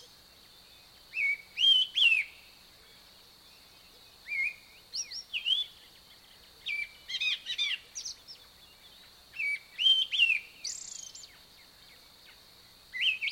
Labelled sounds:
Great Thrush (Turdus fuscater)
- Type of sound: song